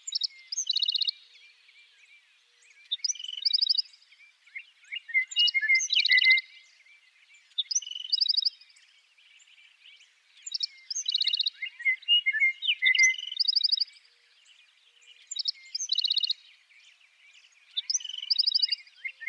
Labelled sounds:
Scott's Oriole (Icterus parisorum)
- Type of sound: dawn song